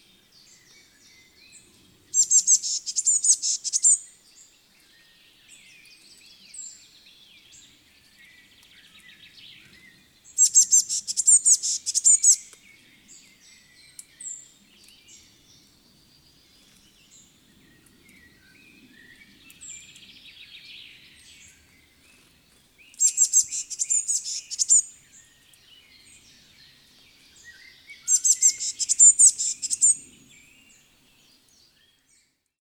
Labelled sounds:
Eurasian Blue Tit (Cyanistes caeruleus)
- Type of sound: call